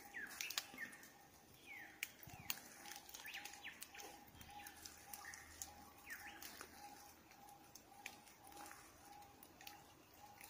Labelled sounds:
Superb Lyrebird (Menura novaehollandiae)